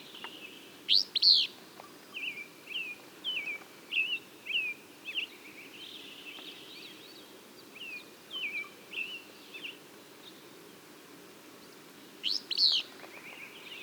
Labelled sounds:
Willow Flycatcher (Empidonax traillii)
- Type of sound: song
- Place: Widgeon Creek, British Columbia, Canada
- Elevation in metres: 10
- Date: 2019-06-24 11:00